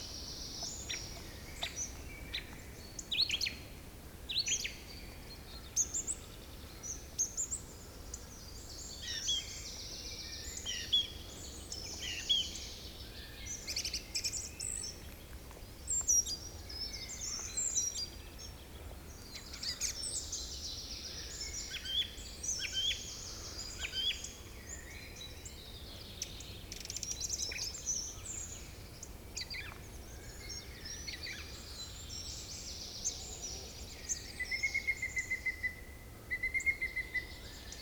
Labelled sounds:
Song Thrush (Turdus philomelos)
- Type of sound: song
- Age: adult
- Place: Arrondissement de Poitiers (near Quinçay), Vienne, Nouvelle-Aquitaine, France
- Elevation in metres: 120
- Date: 2011-03-12 09:00